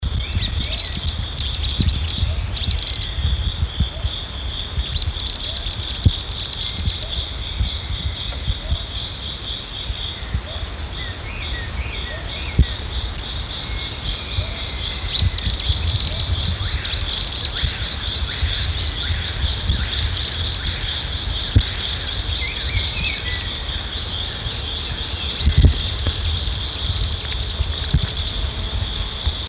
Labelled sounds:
Short-tailed Swift (Chaetura brachyura)
- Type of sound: flight call
- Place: Orellana: 'Maxus' road km 37 (27 km SSE Pompeya), Ecuador
- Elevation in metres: 250
- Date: 1994-10-31 17:50